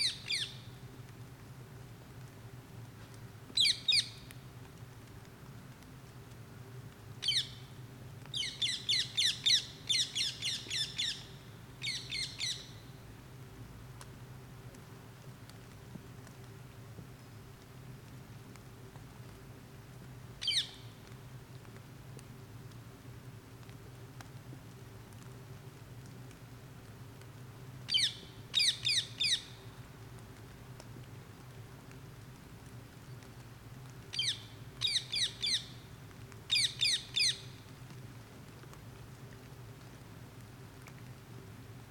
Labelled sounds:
Rose-ringed Parakeet (Psittacula krameri)